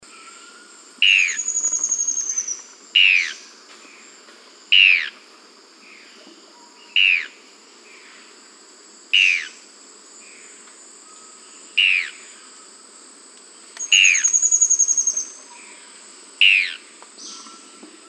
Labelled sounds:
Dusky-throated Antshrike (Thamnomanes ardesiacus)
- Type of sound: call
- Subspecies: ardesiacus
- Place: Yasuní Research Station, Parque Nacional Yasuní, Orellana, Ecuador
- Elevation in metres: 280
- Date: 2011-01-07 8:00